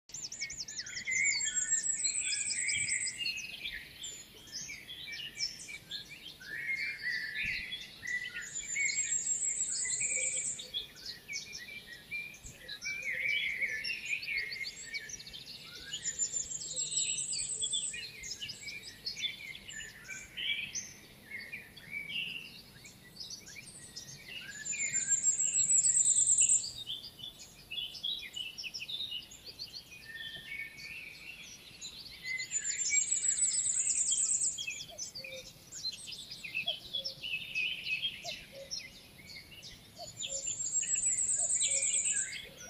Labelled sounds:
Common Firecrest (Regulus ignicapilla)
- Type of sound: song
- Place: Dahme-Spreewald (near Heidesee), Brandenburg, Germany
- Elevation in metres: 40
- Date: 2016-05-06 07:30